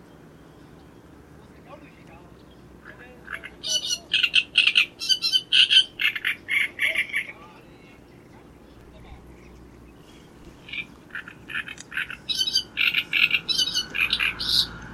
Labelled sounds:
Great Reed Warbler (Acrocephalus arundinaceus)
- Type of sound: song